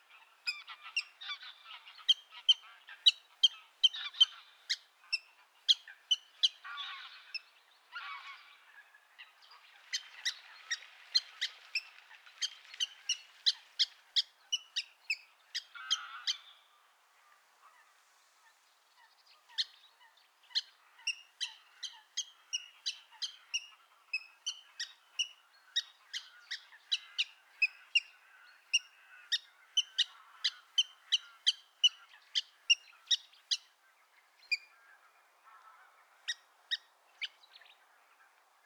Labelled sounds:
Water Rail (Rallus aquaticus)
- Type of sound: song
- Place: Hensies, Hainaut, Wallonie, Belgium
- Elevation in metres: 20
- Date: 2017-02-15 08:00